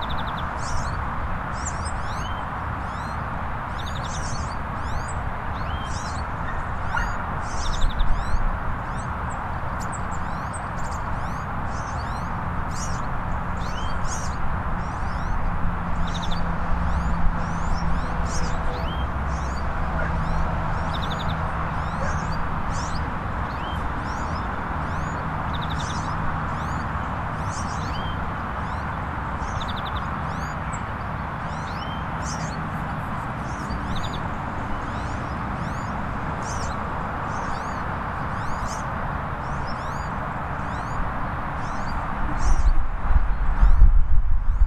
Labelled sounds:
European Serin (Serinus serinus)
- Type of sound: call